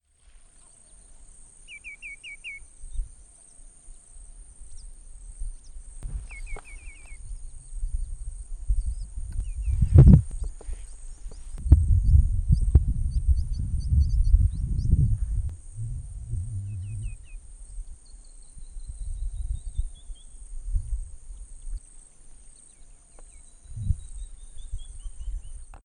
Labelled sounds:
Common Greenshank (Tringa nebularia)
- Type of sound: call, wind noise
- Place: Kolwezi, Katanga, Congo (Democratic Republic)
- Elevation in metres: 1300
- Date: 2017-12-02 08:30
- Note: Shoreline of reservoir. Two birds calling as they flushed